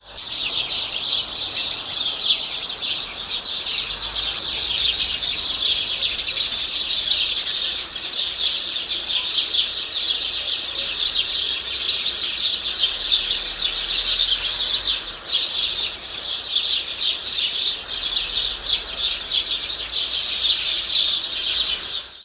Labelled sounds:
House Sparrow (Passer domesticus)
- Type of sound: call
- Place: Estuário do Âncora, Caminha, Viana do Castelo, Portugal
- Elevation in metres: 0
- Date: 2022-08-01 20:49